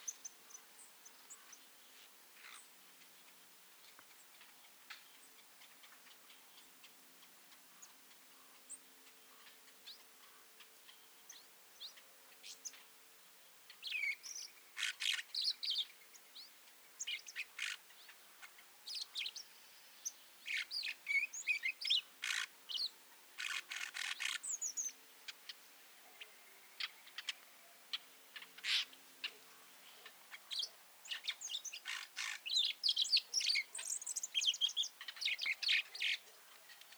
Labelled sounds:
Lark Sparrow (Chondestes grammacus)
- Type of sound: song